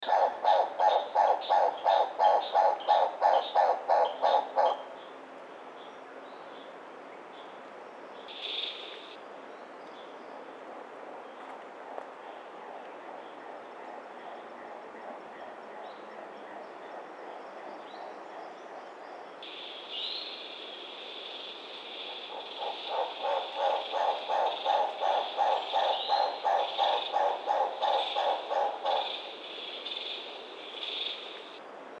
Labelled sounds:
Knysna Turaco (Tauraco corythaix)
- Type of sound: song
- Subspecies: corythaix
- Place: Rugbos picnic site, Kou-Kamma, Western District, Eastern Cape, South Africa
- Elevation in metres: 240
- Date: 2019-11-15 10:10